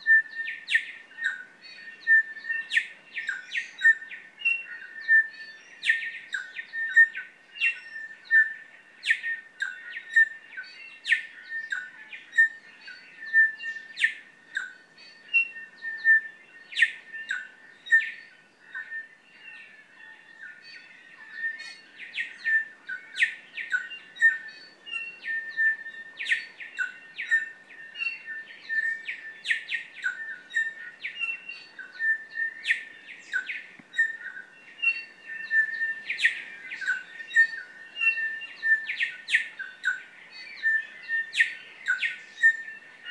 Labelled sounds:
New Zealand Bellbird (Anthornis melanura)
- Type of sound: song